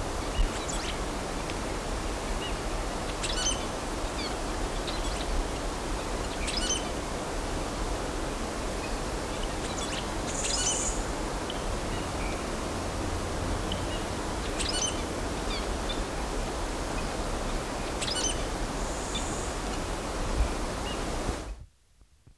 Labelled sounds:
Chestnut-breasted Chlorophonia (Chlorophonia pyrrhophrys)
- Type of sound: song